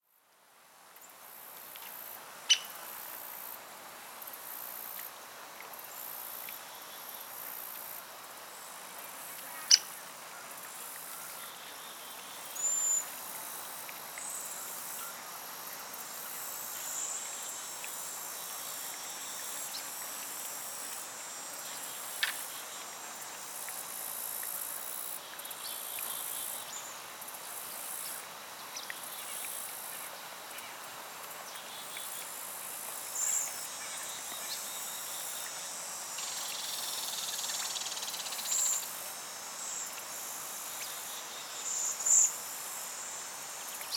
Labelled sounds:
Downy Woodpecker (Dryobates pubescens)
- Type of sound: call
- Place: Elm Creek Park Reserve, Maple Grove, MN, United States
- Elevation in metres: 280
- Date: 2014-08-27 12:45